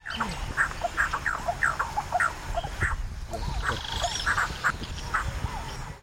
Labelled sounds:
Bicolored Wren (Campylorhynchus griseus)
- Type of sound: song
- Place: Modulos de Apure, Venezuela
- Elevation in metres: 90
- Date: 2008-04-30 00:00